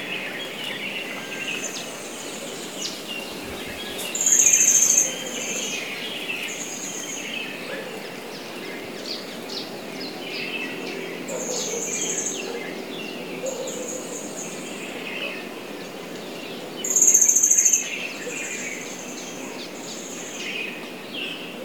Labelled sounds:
Red Fody (Foudia madagascariensis)
- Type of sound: call